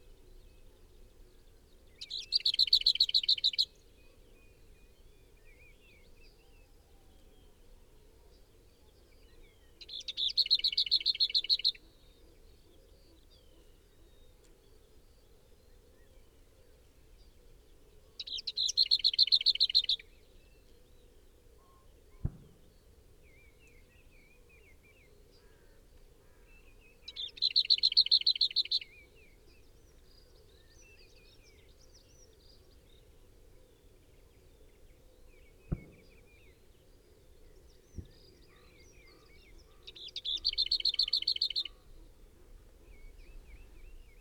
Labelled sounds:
Lesser Whitethroat (Curruca curruca)
- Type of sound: song
- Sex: male
- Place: Ryedale District (near Helperthorpe), North Yorkshire, England, United Kingdom
- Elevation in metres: 80
- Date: 2014-04-21 06:20
- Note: Lesser whitethroat song ... not filtered ... parabolic ... bird scarers